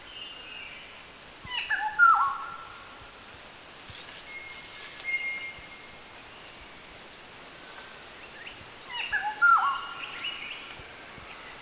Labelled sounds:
Black-hooded Oriole (Oriolus xanthornus)
- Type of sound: song
- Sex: male
- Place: Mae Ping National Park (Thung Kik), Li District, Lamphun, Thailand
- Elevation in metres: 550
- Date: 2014-03-09 09:00
- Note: One male in canopy of tall deciduous forest along Thung Kik Road